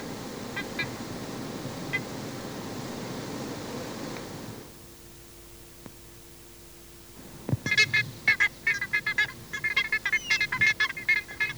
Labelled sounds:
Black-faced Ibis (Theristicus melanopis)
- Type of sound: flight call